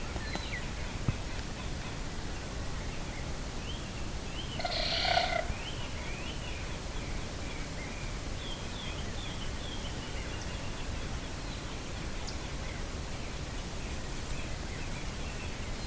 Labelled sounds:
African Broadbill (Smithornis capensis)
- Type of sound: song